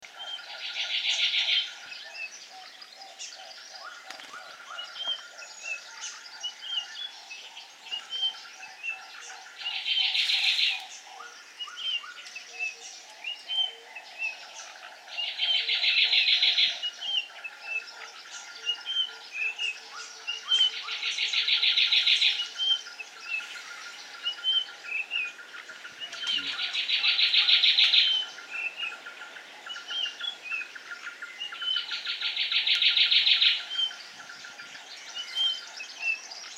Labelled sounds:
Evergreen Forest Warbler (Bradypterus lopezi)
- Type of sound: song
- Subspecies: usambarae
- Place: Ukaguru Mts., Tanzania
- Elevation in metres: 1900
- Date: 2017-10-14 14:45